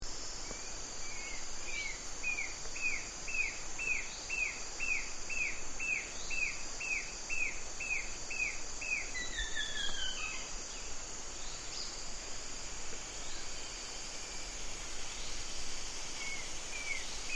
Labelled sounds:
Ihering's Antwren (Myrmotherula iheringi)
- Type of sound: song
- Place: Manu Learning Center, Madre de Dios, Peru
- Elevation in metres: 500
- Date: 2011-07-20 09:09
- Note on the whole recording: Extended cut of spontaneously singing bird. Habitat is advanced secondary forest